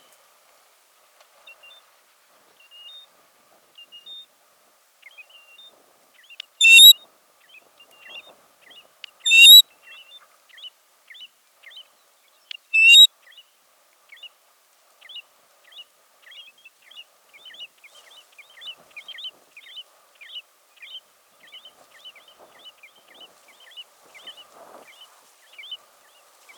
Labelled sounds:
American Golden Plover (Pluvialis dominica)
- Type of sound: call